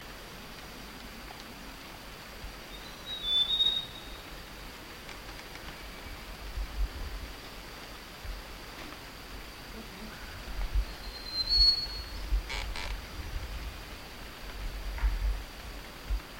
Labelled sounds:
Mountain Tailorbird (Phyllergates cucullatus)
- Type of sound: song
- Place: Buru; Barat Mada area, Indonesia
- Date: 1998-12-26